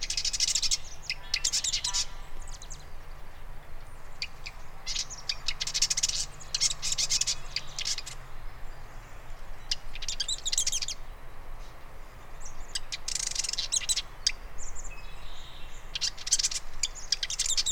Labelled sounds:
Marsh Wren (Cistothorus palustris)